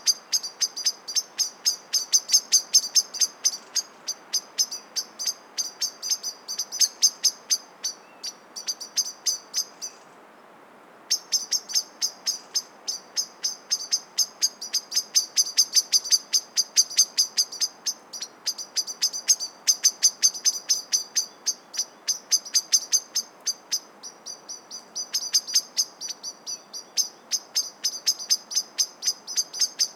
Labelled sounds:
Common Blackbird (Turdus merula)